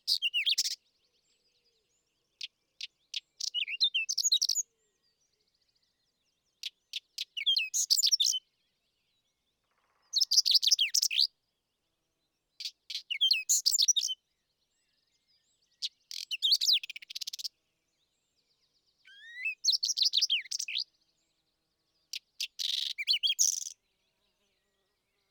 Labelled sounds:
Whinchat (Saxicola rubetra)